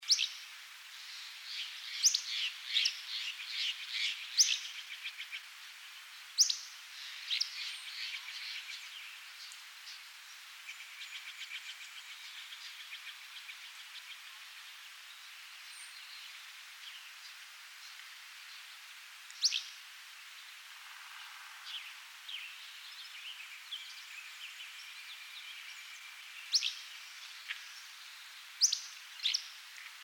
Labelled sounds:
Hammond's Flycatcher (Empidonax hammondii)
- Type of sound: song
- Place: Mariposa Grove, Yosemite National Park, Mariposa, California, United States
- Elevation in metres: 1800
- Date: 1998-06-23 11:30